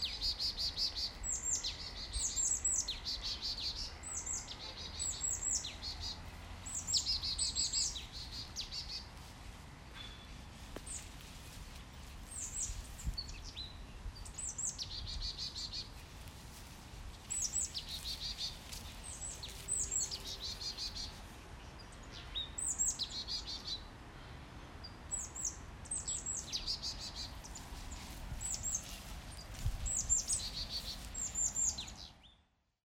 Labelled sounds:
Marsh Tit (Poecile palustris)
- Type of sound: call